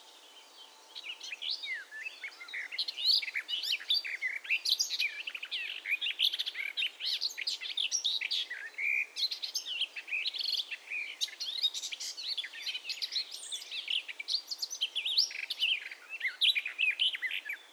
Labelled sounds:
Garden Warbler (Sylvia borin)
- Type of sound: song